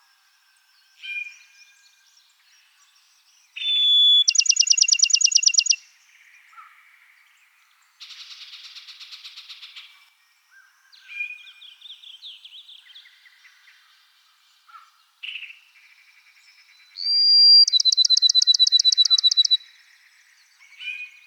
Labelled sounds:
Bachman's Sparrow (Peucaea aestivalis)
- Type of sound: song